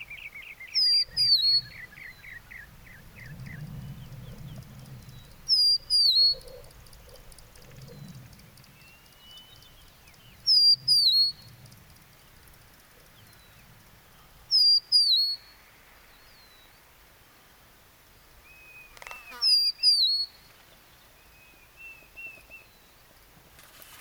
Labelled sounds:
Rufous-naped Lark (Mirafra africana)
- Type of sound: song